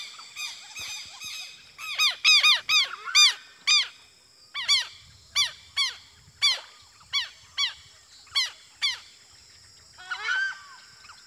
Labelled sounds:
Southern Lapwing (Vanellus chilensis)
- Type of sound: call
- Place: Blumental, Teniente Primero Manuel Irala Fernández, Presidente Hayes, Paraguay
- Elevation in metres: 110
- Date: 2014-09-17 07:00